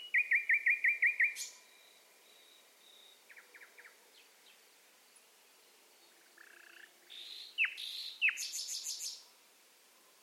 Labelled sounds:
Common Nightingale (Luscinia megarhynchos)
- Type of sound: song